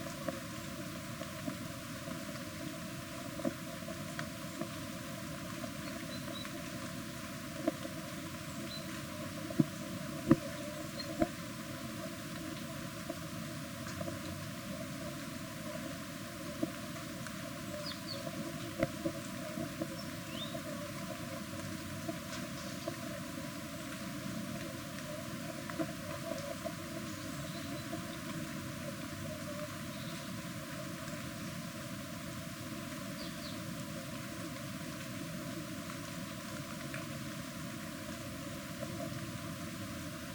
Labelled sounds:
Common Blackbird (Turdus merula)